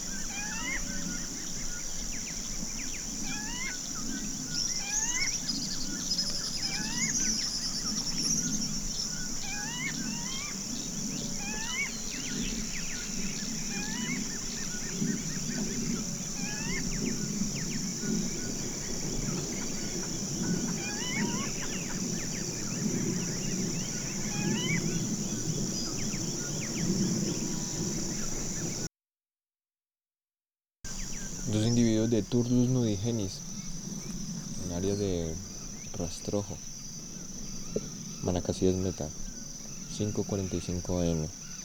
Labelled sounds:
Spectacled Thrush (Turdus nudigenis)
- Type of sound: song